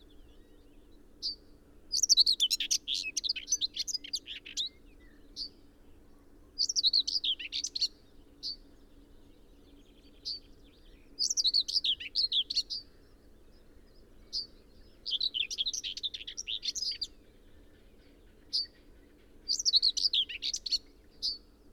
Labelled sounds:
Common Whitethroat (Curruca communis)
- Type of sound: song